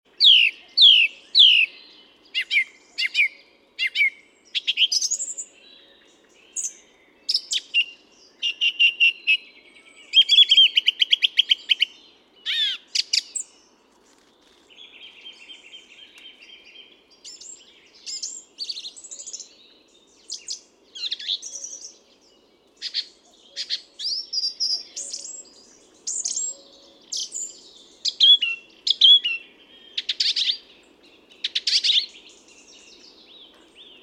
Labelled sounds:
Song Thrush (Turdus philomelos)
- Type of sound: song
- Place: Geel, Antwerpen, Vlaanderen, Belgium
- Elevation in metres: 20
- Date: 2020-05-03 21:20